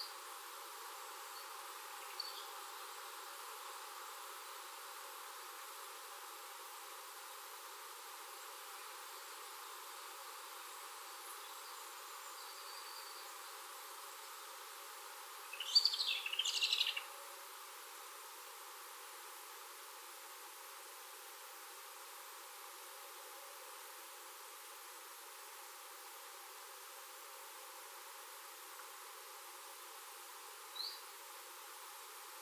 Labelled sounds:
Common Chiffchaff (Phylloscopus collybita)
- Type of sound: call